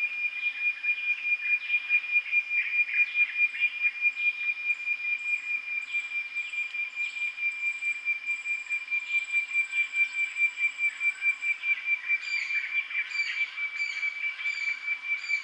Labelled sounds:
Olive-green Camaroptera (Camaroptera chloronota)